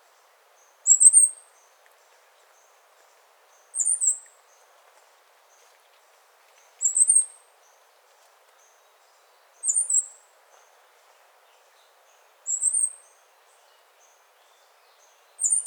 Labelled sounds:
Wrenthrush (Zeledonia coronata)
- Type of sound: song